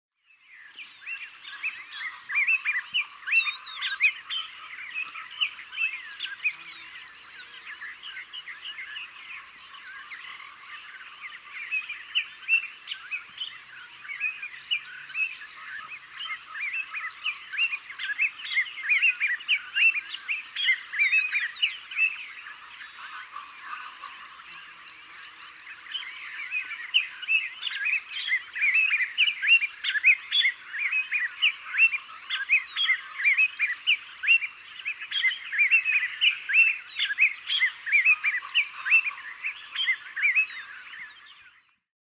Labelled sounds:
Black-faced Tanager (Schistochlamys melanopis)
- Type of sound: song
- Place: Zanderij, Airport area, Suriname
- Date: 2014-03-14
- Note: ID certainty 80%. At dawn. Bird not seen